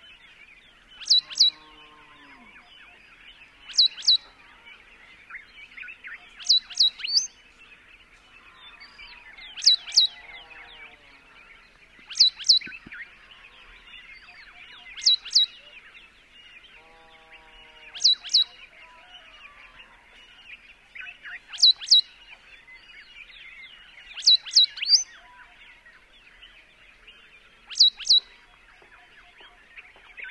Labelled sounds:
African Pied Wagtail (Motacilla aguimp)
- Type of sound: call